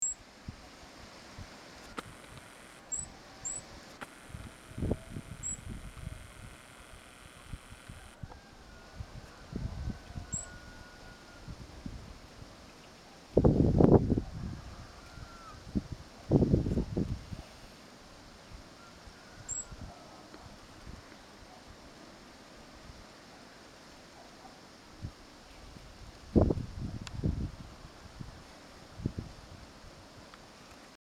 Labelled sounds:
Goldcrest (Regulus regulus)
- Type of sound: call
- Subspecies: regulus
- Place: Toky, Pidvolochys'kyi district, Ternopil's'ka oblast, Ukraine
- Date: 2017-03-25 13:19